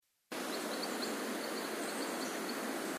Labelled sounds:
Red Crossbill (Loxia curvirostra)
- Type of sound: flight call
- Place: Long Beach, Vancouver Island, British Columbia, Canada
- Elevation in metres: 0
- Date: 2016-08-20 10:00